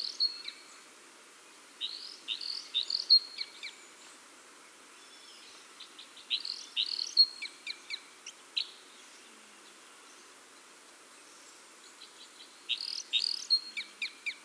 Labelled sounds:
Red Crossbill (Loxia curvirostra)